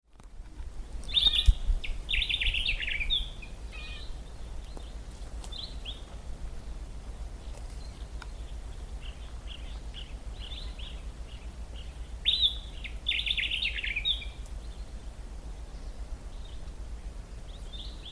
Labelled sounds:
Sombre Greenbul (Andropadus importunus)
- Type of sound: song
- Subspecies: oleaginus
- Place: Inhaca island, Mozambique
- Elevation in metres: 20
- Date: 2012-06-17 11:00